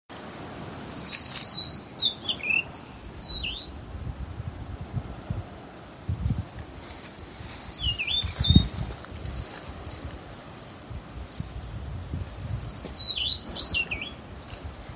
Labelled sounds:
White-bellied Blue Robin (Sholicola albiventris)
- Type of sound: call
- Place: Ervaikulam NP, Munnar, Kerala, India
- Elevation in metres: 1700
- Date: 2016-06-14 06:51